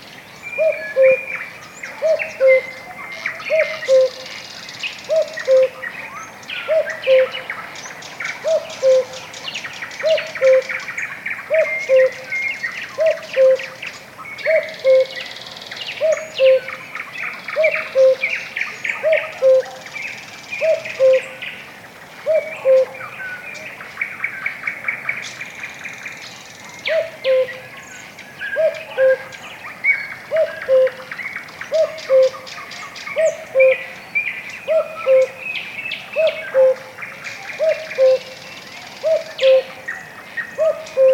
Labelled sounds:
Common Cuckoo (Cuculus canorus)
- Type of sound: song